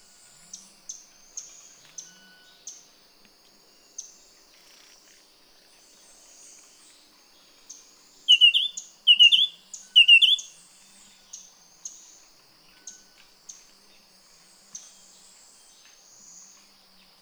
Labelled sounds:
Black-and-white Becard (Pachyramphus albogriseus)
- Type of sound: song